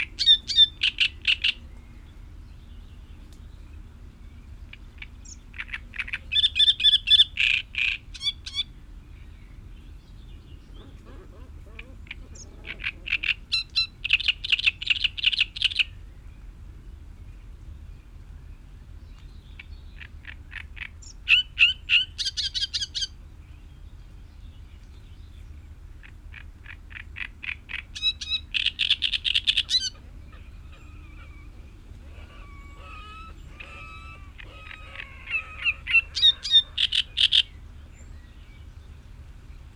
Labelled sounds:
Great Reed Warbler (Acrocephalus arundinaceus)
- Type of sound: song